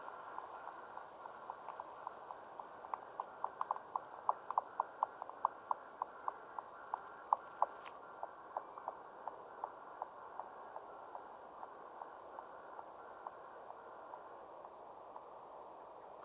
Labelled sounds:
Red-necked Nightjar (Caprimulgus ruficollis)
- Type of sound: call, flight call
- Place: Monegros (near Valfarta), Huesca, Aragón, Spain
- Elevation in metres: 380
- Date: 2022-05-18 21:30